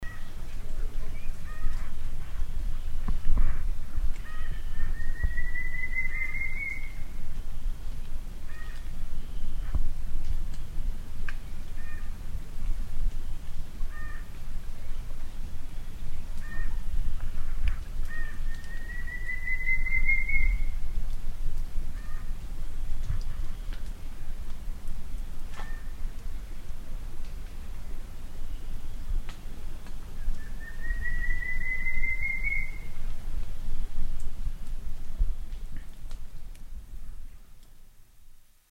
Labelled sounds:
Speckle-breasted Antpitta (Cryptopezus nattereri)
- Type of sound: song
- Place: APA Capivari Monos, São Paulo, SP, Brazil
- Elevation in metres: 760
- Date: 2010-12-01 09:30